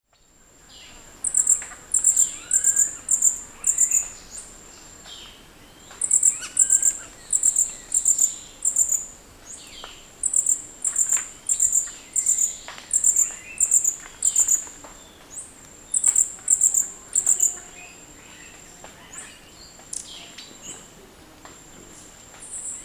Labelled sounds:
Glittering-throated Emerald (Chionomesa fimbriata)
- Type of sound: song
- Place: La Carapa, Macouria, French Guiana
- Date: 2010-10-28